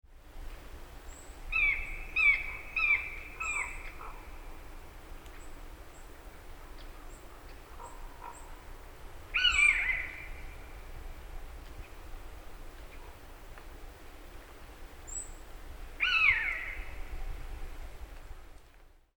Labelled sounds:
Common Buzzard (Buteo buteo)
- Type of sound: call
- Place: Gmina Janowiec Kościelny (near Janowiec-Leśniki), nidzicki, warmińsko-mazurskie, Poland
- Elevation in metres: 190
- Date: 2016-10-08 11:00